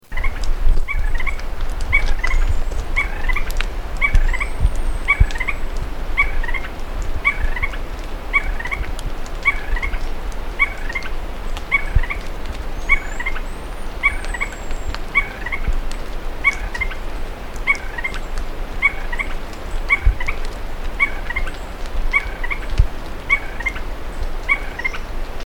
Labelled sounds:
Junin Tapaculo (Scytalopus gettyae)
- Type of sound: song
- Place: Satipo road, Junin, Peru
- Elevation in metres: 2700
- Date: 2003-06-20 9:00
- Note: Initially uploaded as "Satipo road form " of S.macropus